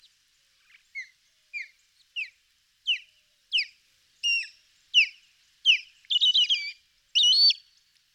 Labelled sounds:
Western Osprey (Pandion haliaetus)
- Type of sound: song
- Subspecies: carolinensis
- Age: adult
- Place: Cerca de Maviri, Ahome, Sinaloa, Mexico
- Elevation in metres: 0
- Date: 2020-07-04 09:30